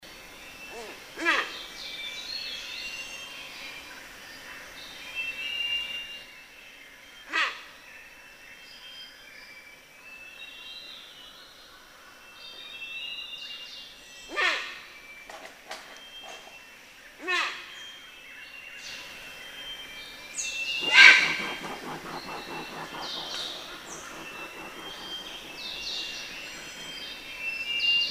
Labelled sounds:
Black-and-white-casqued Hornbill (Bycanistes subcylindricus)
- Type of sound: call
- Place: Zimmerman Plot, Kakamega Forest, Kenya
- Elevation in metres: 1625
- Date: 2012-02-28 7:00